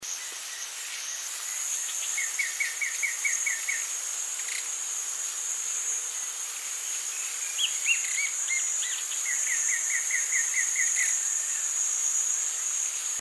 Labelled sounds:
Chattering Gnatwren (Ramphocaenus sticturus)
- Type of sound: song
- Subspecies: obscurus
- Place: Shapaja Road, San Martin, Peru
- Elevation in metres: 240
- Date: 2003-08-05 09:30
- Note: Natural song from an unseen bird in humid forest near Rio Huallaga. Note that at this same locality and date I recorded a bird that sounds like R. m. badius ( XC149314)!